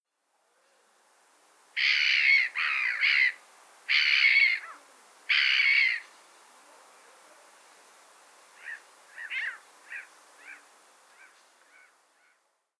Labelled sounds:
Mediterranean Gull (Ichthyaetus melanocephalus)
- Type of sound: call, nocturnal flight call
- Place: Ida Gerhard, Netherlands
- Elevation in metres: 10
- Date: 2022-05-09 22:50
- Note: first some Black-headed Gulls then very short one call of a Mediterranean Gullk and later a very clear, longer, one